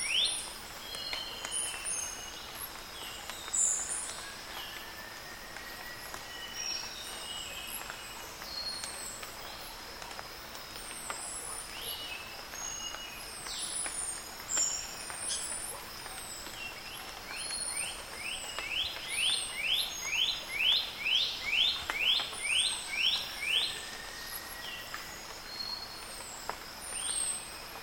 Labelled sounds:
Rufous Paradise Flycatcher (Terpsiphone cinnamomea)
- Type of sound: song